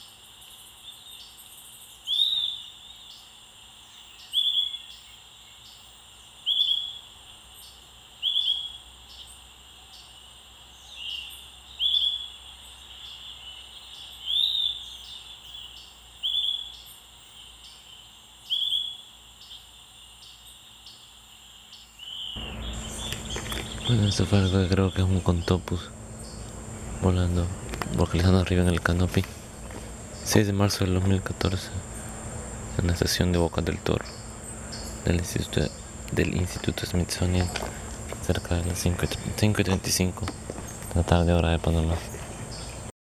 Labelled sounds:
Piratic Flycatcher (Legatus leucophaius)
- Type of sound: song